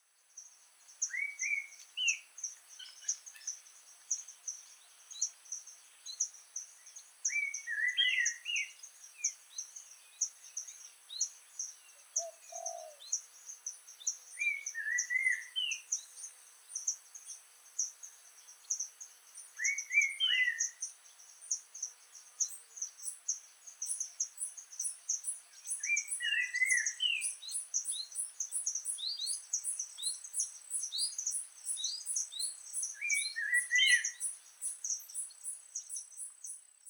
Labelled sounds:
Abbott's Babbler (Malacocincla abbotti)
- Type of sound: song
- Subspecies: williamsoni
- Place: Phou Ngoi foothills, Champasak district, Laos
- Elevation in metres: 110
- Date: 2020-10-06 07:30